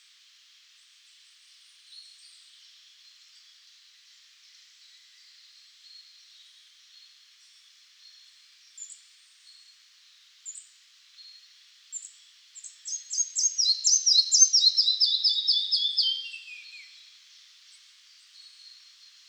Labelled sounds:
Red-breasted Flycatcher (Ficedula parva)